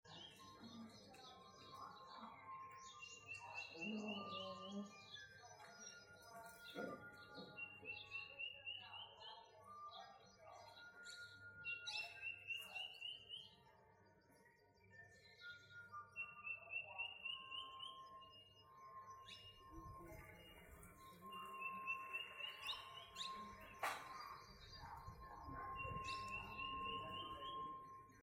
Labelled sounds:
Square-tailed Drongo-Cuckoo (Surniculus lugubris)
- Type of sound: song
- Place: Clement Town, Dehradun, Uttarakhand, India
- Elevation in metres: 600
- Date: 2021-05-14 07:00
- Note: Recording edited to remove foreground noise. Calling from a Mulberry tree, 75m away. Bird not seen. Cool, sunny morning